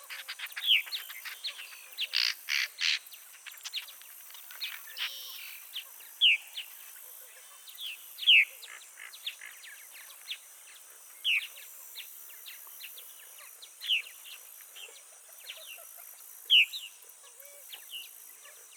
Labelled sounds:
Purple Martin (Progne subis)
- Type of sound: call